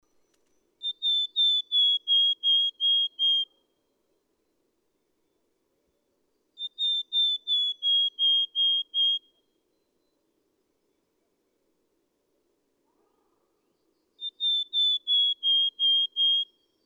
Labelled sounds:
Willow Tit (Poecile montanus)
- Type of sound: song
- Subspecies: baicalensis
- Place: Chuluut Gol, Mongolia
- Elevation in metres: 2240
- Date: 2013-05-24 05:22